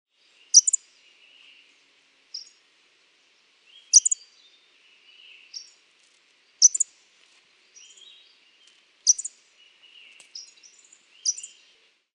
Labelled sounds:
Gansu Leaf Warbler (Phylloscopus kansuensis)
- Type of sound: call
- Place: Dongxia forest reserve, NE of Xining, Qinghai, China
- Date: 2019-07-05 11:00